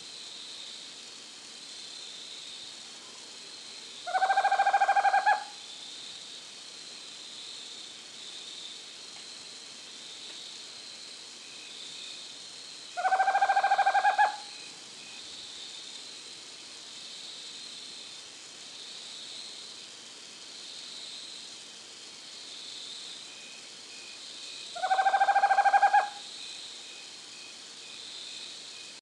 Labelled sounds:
Tropical Screech Owl (Megascops choliba)
- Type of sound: song